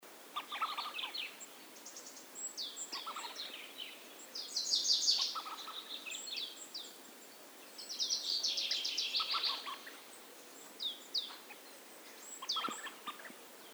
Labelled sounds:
Tufted Duck (Aythya fuligula)
- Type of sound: call
- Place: Saasveld, Dinkelland, Overijssel, Netherlands
- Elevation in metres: 10
- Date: 2013-03-03 09:00